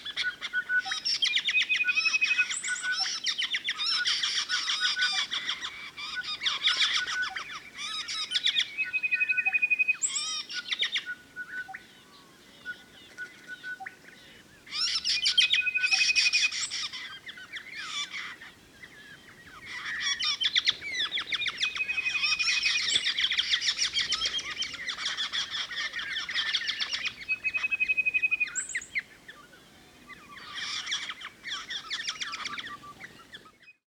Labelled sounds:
Chestnut-crowned Babbler (Pomatostomus ruficeps)
- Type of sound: call